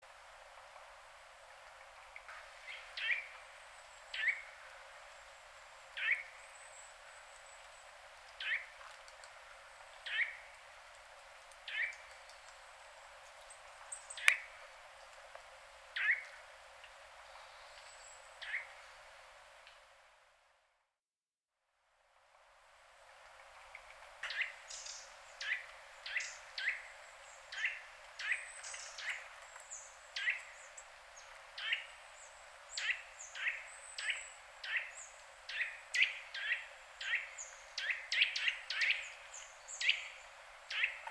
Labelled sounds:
Eurasian Nuthatch (Sitta europaea)
- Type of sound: call
- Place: Gmina Iłowo-Osada (near Iłowo-Osada), Działdowo County, Warmian-Masurian Voivodeship, Poland
- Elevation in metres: 150
- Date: 2013-10-15 14:30